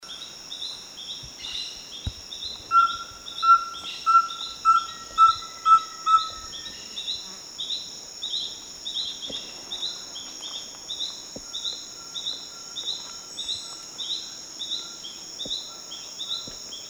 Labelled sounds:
Rusty-belted Tapaculo (Liosceles thoracicus)
- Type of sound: song
- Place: Portillo, S of Iberia, Madre de Dios, Peru
- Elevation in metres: 300
- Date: 2011-11-16 09:05
- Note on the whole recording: Response to whistled imitation by the same bird as XC91446 (unseen at time of recording) on ground in moderately dense understory in terra firme forest gully (no Guadua present)